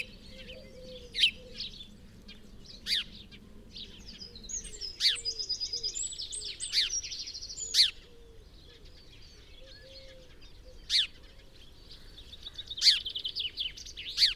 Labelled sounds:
Eurasian Tree Sparrow (Passer montanus)
- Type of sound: call
- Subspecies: montanus
- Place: Ryedale District (near Helperthorpe), North Yorkshire, England, United Kingdom
- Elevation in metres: 80
- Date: 2020-04-09 07:18